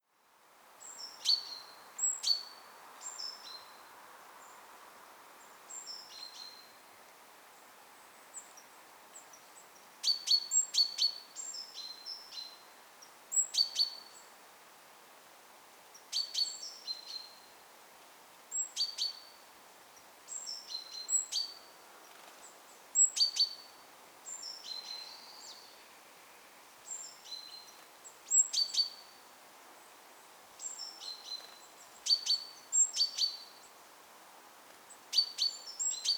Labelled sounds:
Great Tit (Parus major)
- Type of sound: "ping" call, call
- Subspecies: major
- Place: Ballan-Miré, Indre-et-Loire, Centre, France
- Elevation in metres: 90
- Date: 2015-12-31 17:10
- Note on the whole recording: Same bird as XC298049. High-pass filter (1500Hz, 6dB)